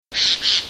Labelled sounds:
Eurasian Jay (Garrulus glandarius)
- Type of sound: flight call
- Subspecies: glandarius
- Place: Biscarrosse, Landes, Aquitaine, France
- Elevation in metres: 20
- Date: 2013-10-03 11:30
- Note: Two birds calling while taking off abruptly from a pine tree. Aquatic vegetation near a lake